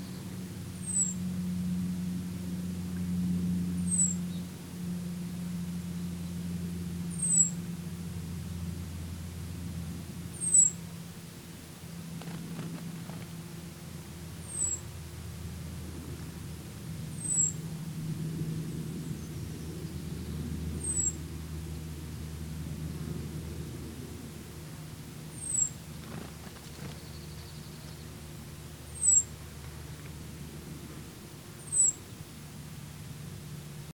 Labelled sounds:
Cirl Bunting (Emberiza cirlus)